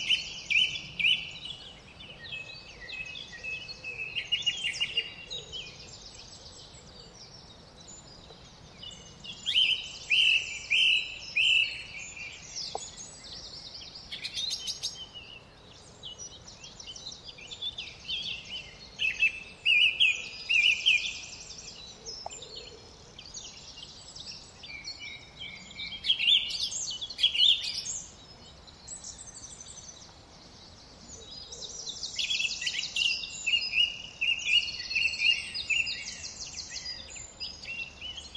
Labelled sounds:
Song Thrush (Turdus philomelos)
- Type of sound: song